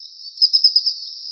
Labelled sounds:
Malagasy Kingfisher (Corythornis vintsioides)
- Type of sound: flight call
- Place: Moramanga, Toamasina, Madagascar
- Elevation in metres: 950
- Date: 2015-11-12 16:00